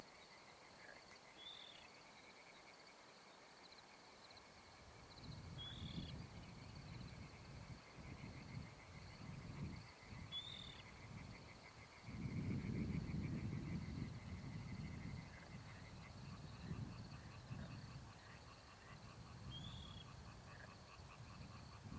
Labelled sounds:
Water Rail (Rallus aquaticus)
- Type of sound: flight call
- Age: adult
- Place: Saint-Quentin-en-Tourmont, Somme, Hauts-de-France, France
- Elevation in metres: 10
- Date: 2021-06-06 00:14